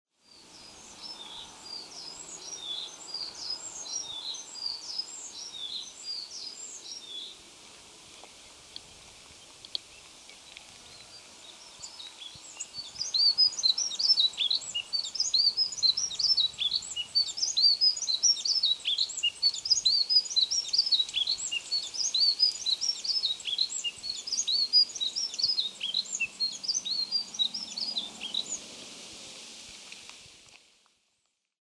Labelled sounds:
Timberline Wren (Thryorchilus browni)
- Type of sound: song
- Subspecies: basultoi
- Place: Cerro de la Muerte, Costa Rica
- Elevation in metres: 3300
- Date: 2010-03-25 11:29
- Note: 2 different song types from 2 individuals